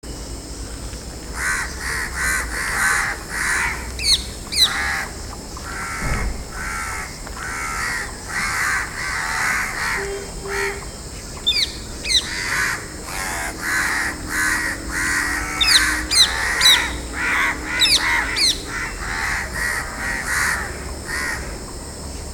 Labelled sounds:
House Crow (Corvus splendens)
- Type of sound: call
- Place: Bardez (near Calangute), North Goa, Goa, India
- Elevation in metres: 10
- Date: 2013-11-30 05:30